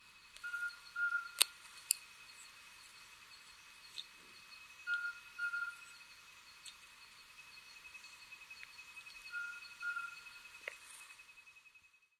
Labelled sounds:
Mountain Scops Owl (Otus spilocephalus)
- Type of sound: song
- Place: Bach Ma National Park, Vietnam
- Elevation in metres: 1000
- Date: 2020-02-06 23:30